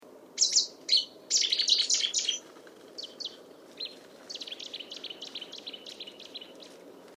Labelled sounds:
Cetti's Warbler (Cettia cetti)
- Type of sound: song
- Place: Llacunes de Montral, Spain
- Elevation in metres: 140
- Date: 2010-12-27 9:50